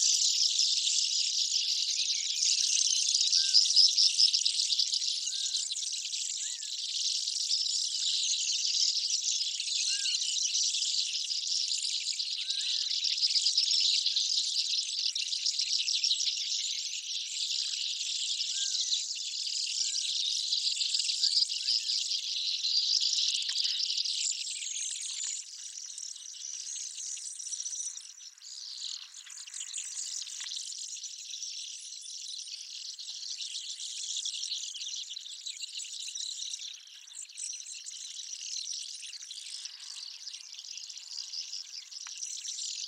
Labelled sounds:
Brewer's Sparrow (Spizella breweri)